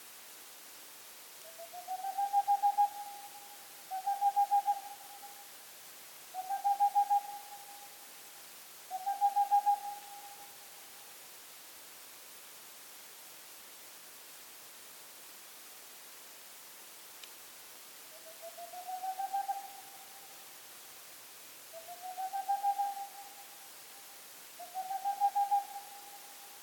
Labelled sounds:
Boreal Owl (Aegolius funereus)
- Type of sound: song